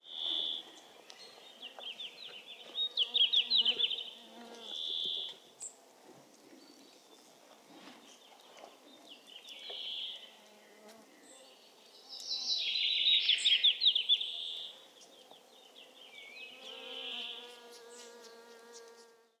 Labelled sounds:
Red-flanked Bluetail (Tarsiger cyanurus)
- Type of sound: song
- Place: Dorotea Municipality, Västerbottens län, Sweden
- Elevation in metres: 600
- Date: 2020-07-03 12:30